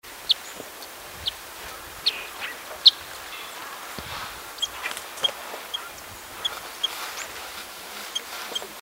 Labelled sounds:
Red Crossbill (Loxia curvirostra)
- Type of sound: call
- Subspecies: himalayensis
- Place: Tobacco field below Chele La, Bhutan
- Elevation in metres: 3800
- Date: 2012-11-04 10:30
- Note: Male and female foraging on the floor of a tobacco drying barn. Many were seen here